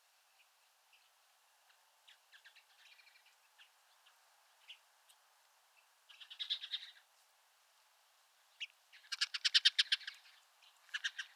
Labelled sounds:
Western Bluebird (Sialia mexicana)
- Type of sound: call